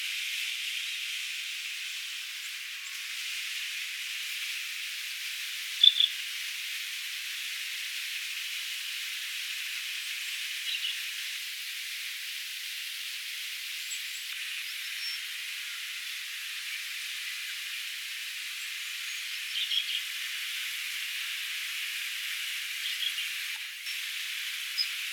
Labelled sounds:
Sahel Bush Sparrow (Gymnoris dentata)
- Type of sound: call
- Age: adult
- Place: North Shewa, Amhara, Ethiopia
- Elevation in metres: 1700
- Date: 2019-10-23 08:30
- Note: Several calls from single individual in bushes along side of fast-flowing stream. Water noise reduced using Audacity's noise reduction tool